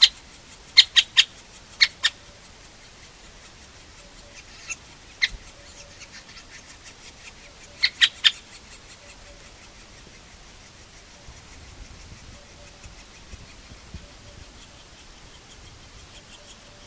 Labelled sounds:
Middle Spotted Woodpecker (Dendrocoptes medius)